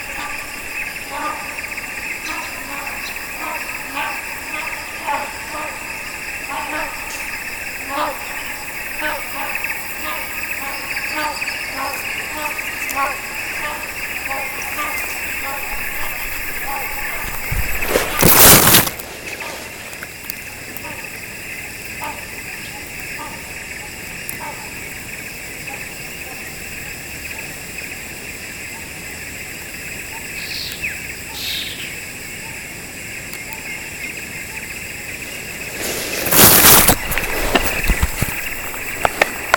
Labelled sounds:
Rhinoceros Hornbill (Buceros rhinoceros)
- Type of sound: call